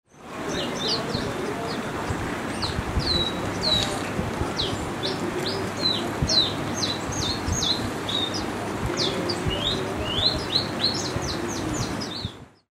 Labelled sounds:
White-rimmed Brushfinch (Atlapetes leucopis)
- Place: Filo del Hambre, Trampolín de las Aves. Mocoa, Putumayo, Colombia
- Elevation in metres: 2200
- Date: 2021-12-17 09:00